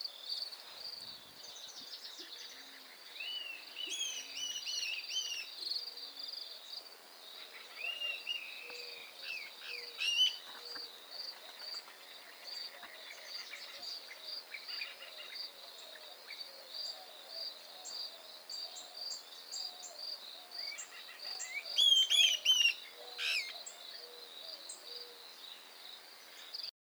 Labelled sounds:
Dusky-capped Flycatcher (Myiarchus tuberculifer)
- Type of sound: call